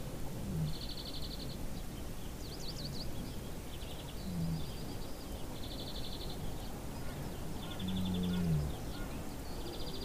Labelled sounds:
European Greenfinch (Chloris chloris)
- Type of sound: call
- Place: Tønder, Tønder Municipality, Region of Southern Denmark, Denmark
- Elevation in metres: 0
- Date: 2022-08-06 05:46